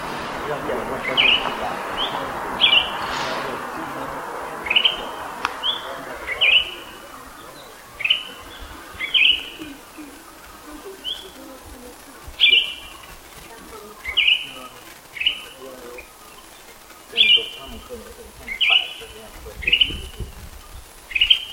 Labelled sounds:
Blue-winged Leafbird (Chloropsis moluccensis)
- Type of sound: call
- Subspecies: kinneari
- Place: Nam Kading, Laos
- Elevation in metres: 500
- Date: 2015-02-03 09:00